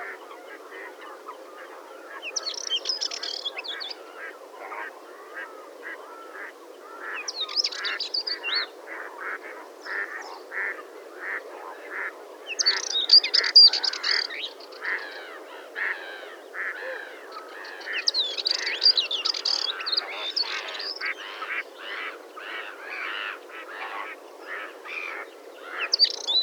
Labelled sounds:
Spectacled Warbler (Curruca conspicillata)